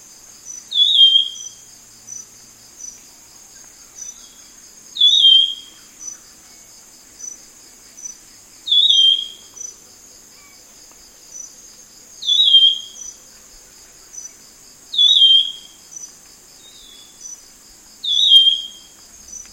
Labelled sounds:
Bornean Black-capped Babbler (Pellorneum capistratoides)
- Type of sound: song